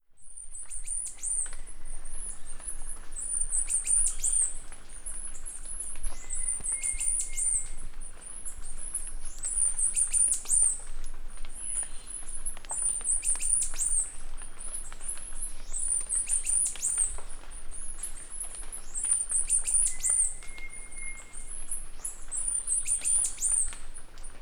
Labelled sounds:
Chestnut-capped Brushfinch (Arremon brunneinucha)
- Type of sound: song
- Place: San Isidro lodge, Napo, Ecuador
- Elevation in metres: 2200
- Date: 2011-06-11 07:00